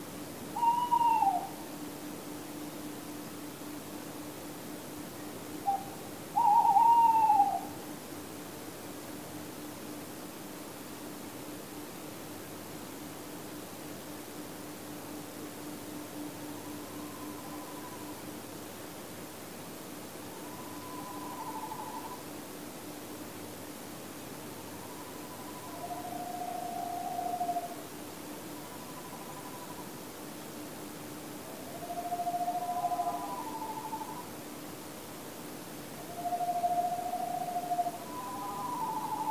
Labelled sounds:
Tawny Owl (Strix aluco)
- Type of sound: call, song
- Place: Onnaing, Nord, Hauts-de-France, France
- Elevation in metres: 30
- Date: 2019-09-11 01:00